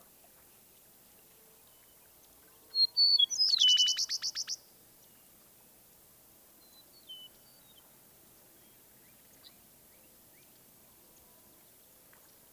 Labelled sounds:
Eastern Meadowlark (Sturnella magna)